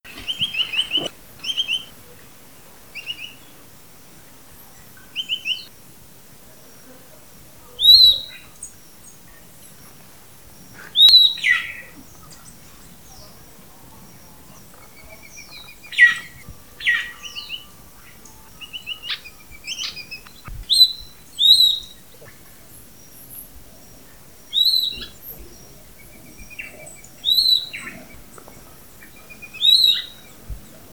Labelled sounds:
Piratic Flycatcher (Legatus leucophaius)
- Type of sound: call, song
- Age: adult
- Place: Folha Seca, Ubatuba, São Paulo, Brazil
- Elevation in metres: 120
- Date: 2021-09-26 14:34